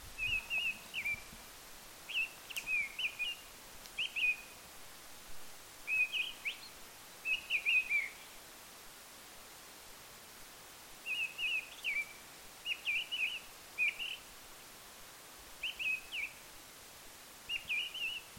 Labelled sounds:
Mistle Thrush (Turdus viscivorus)
- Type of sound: song
- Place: Cogne, Aosta Valley, Aosta, Italy
- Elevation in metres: 1600
- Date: 2012-04-12 13:00